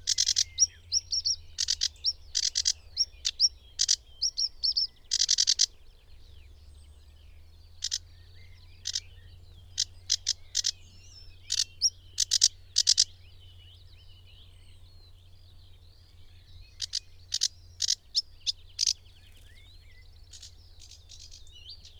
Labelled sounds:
Sedge Warbler (Acrocephalus schoenobaenus)
- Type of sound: song